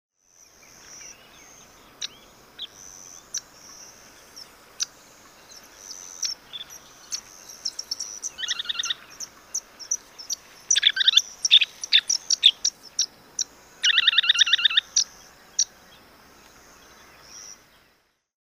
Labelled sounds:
White-rumped Sandpiper (Calidris fuscicollis)
- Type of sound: call, flight call
- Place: Merritt Island NWR, Pumphouse Road, Brevard County, Florida, United States
- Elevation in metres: 0
- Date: 2018-05-12 06:36
- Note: only a little flight, Semipalmated Sandpiper called loudly